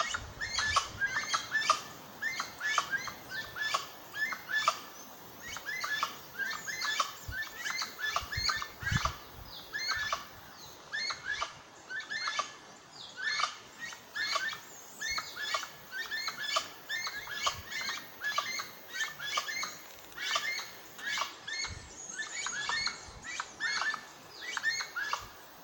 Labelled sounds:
Grey-headed Chachalaca (Ortalis cinereiceps)
- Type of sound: alarm call